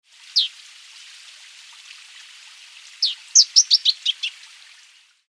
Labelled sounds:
Southern Yellowthroat (Geothlypis velata)
- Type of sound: song
- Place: Potrerillos, Mendoza, Argentina
- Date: 2004-02-15